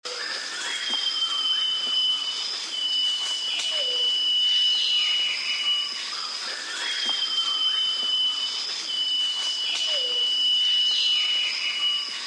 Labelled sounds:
Papuan Scrub Robin (Drymodes beccarii)
- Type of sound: song
- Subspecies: beccarii
- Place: Varirata National Park, National Capital District, Papua New Guinea
- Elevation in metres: 850
- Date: 1990-07-07 07:00